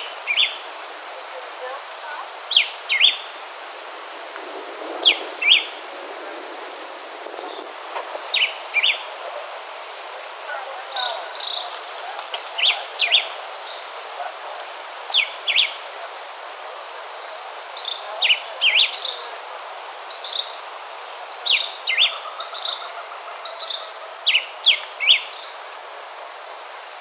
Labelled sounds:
Black-whiskered Vireo (Vireo altiloquus)
- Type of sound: song